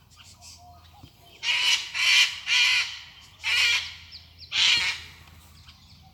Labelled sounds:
Sulphur-crested Cockatoo (Cacatua galerita)
- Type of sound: call
- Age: adult
- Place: Muirhead, City of Darwin, Northern Territory, Australia
- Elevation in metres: 20
- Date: 2022-09-01 07:06